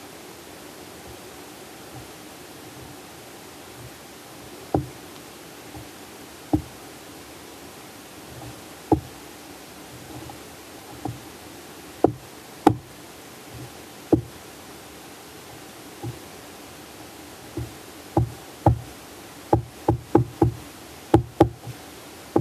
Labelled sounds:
Black Woodpecker (Dryocopus martius)
- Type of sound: drumming